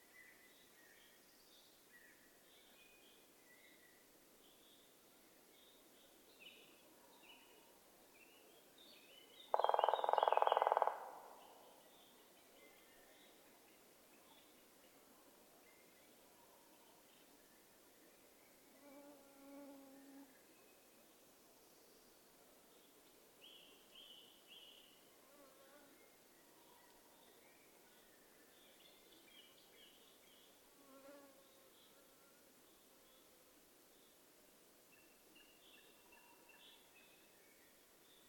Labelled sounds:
Grey-headed Woodpecker (Picus canus)
- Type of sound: drumming